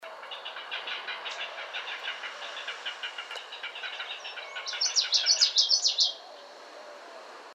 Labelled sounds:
Ridgway's Rail (Rallus obsoletus)
- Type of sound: call
- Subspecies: yumanensis
- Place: Estero El Soldado, San Carlos, Guaymas, Sonora, Mexico
- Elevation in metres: 5
- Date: 2018-05-08 06:06